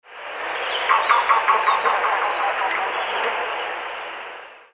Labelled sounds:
Dark-billed Cuckoo (Coccyzus melacoryphus)
- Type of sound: song
- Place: Argentina Saladillo-Cazon, Buenos Aires, Argentina